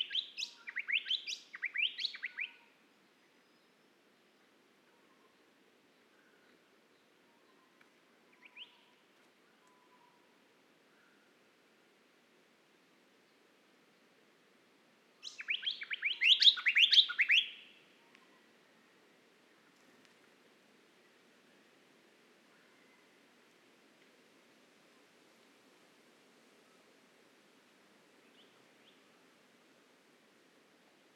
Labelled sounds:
White-plumed Honeyeater (Ptilotula penicillata)